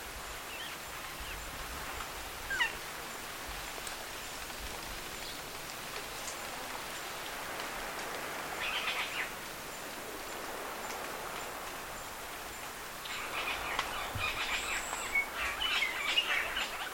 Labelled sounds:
Moluccan Cuckooshrike (Coracina atriceps)
- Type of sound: call
- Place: Weda, Central Halmahera, North Maluku, Indonesia
- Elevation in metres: 80
- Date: 2015-10-25 11:00